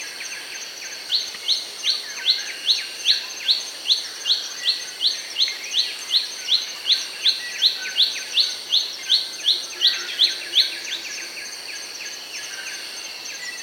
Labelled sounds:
Little Spiderhunter (Arachnothera longirostra)
- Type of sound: song
- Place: Dong Nai, Tân Phú, Đồng Nai, Vietnam
- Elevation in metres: 120
- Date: 2018-03-26 06:30
- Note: Along main road north of Park HQ